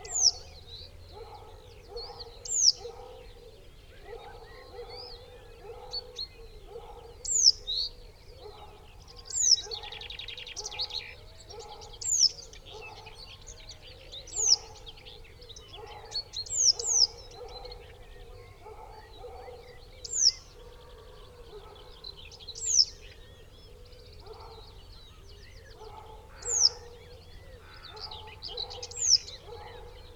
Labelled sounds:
Western Yellow Wagtail (Motacilla flava)
- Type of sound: call